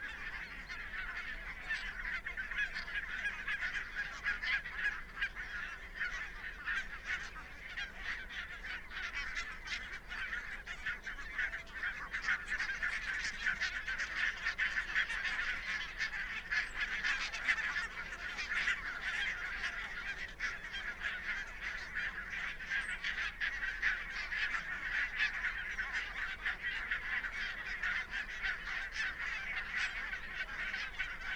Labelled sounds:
Barnacle Goose (Branta leucopsis)